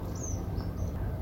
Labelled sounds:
Tree Pipit (Anthus trivialis)
- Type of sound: flight call
- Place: Saint-Rambert-d'Albon, Drôme, Auvergne-Rhône-Alpes, France
- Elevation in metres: 160
- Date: 2020-09-30 10:15
- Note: sonogram looks like some of red-throated pipit